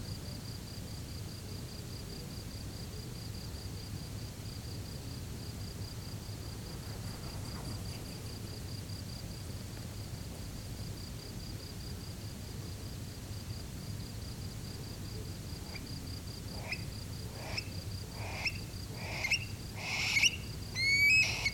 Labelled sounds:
Eurasian Stone-curlew (Burhinus oedicnemus)
- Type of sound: song